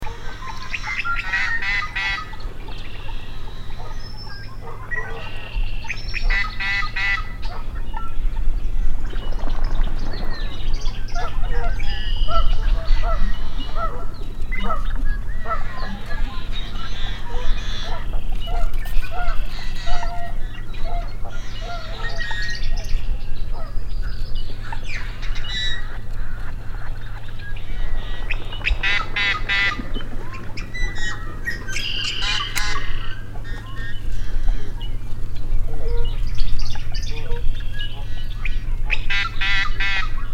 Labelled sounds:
Yellow-headed Blackbird (Xanthocephalus xanthocephalus)
- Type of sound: song
- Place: 3 km south of Fishing Lake, SK, Canada
- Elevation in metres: 3
- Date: 2013-05-21 07:18